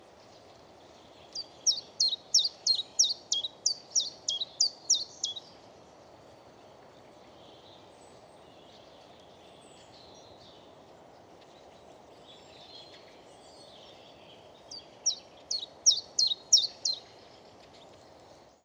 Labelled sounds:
Common Chiffchaff (Phylloscopus collybita)
- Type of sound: song
- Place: Baggböle, Umeå, Västerbottens län, Sweden
- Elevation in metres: 10
- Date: 2019-05-06 09:00